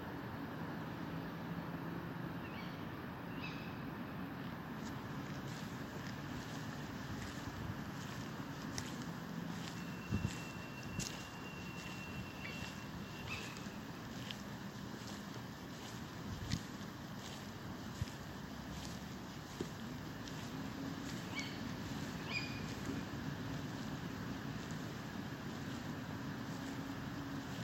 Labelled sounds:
Tawny Owl (Strix aluco)
- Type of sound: call